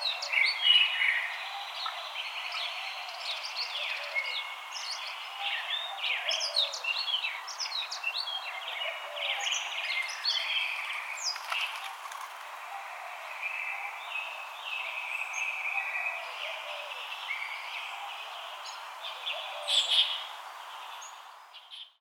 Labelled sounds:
Pale Thrush (Turdus pallidus)